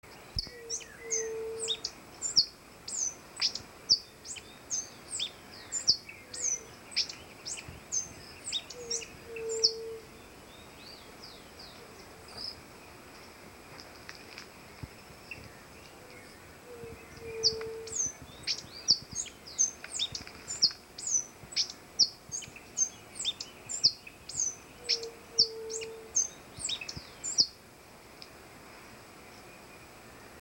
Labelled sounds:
Grey-throated Warbling Finch (Microspingus cabanisi)
- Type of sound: song
- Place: Dunas, área de proteção ambiental, Las Acácias - Pelotas, Rio Grande do Sul, Brazil
- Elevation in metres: 0
- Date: 2007-12-02 10:15